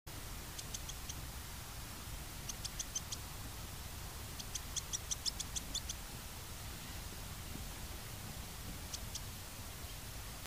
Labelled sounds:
Zitting Cisticola (Cisticola juncidis)
- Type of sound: call
- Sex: male
- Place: salinas de bonanza, sanlúcar de barrameda, cádiz, andalucía, Spain
- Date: 2016-06-18
- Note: Grabado en una zona de tarajes a la orilla de lrío y cerca de una zona abierta de praderas de almajo